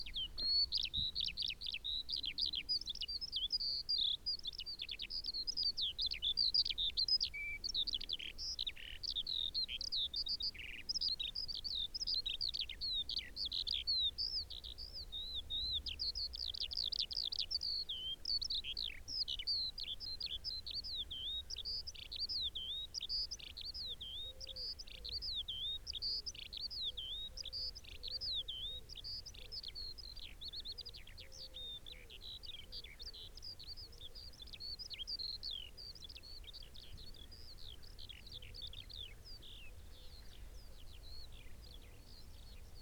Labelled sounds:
Eurasian Skylark (Alauda arvensis)
- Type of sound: song
- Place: Ryedale District (near West Lutton), North Yorkshire, England, United Kingdom
- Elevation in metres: 110
- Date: 2015-07-14 06:55